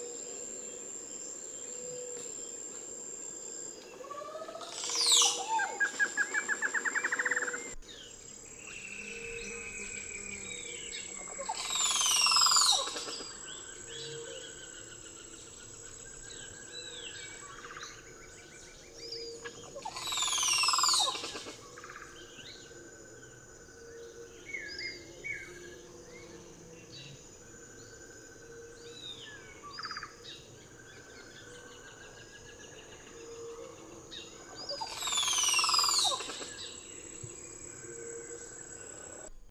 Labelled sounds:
Crested Oropendola (Psarocolius decumanus)